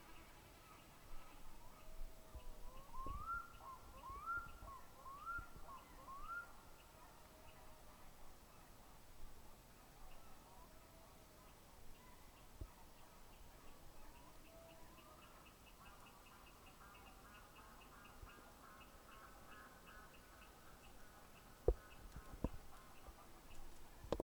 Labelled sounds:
Black-throated Loon (Gavia arctica)
- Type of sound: song